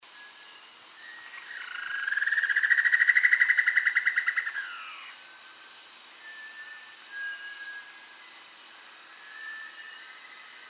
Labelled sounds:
Cinnamon-throated Woodcreeper (Dendrexetastes rufigula)
- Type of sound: song
- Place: Parque Estadual Chandless, Santa Rosa do Purus, Acre, Brazil
- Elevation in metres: 265
- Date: 2008-08-04 18:42
- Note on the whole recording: DCB 625-16, at least three individuals singing